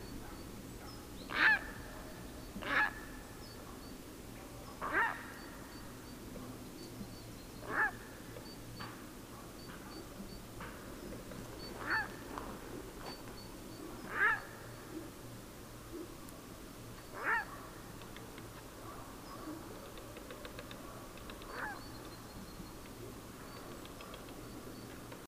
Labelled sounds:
Grey Heron (Ardea cinerea)
- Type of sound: call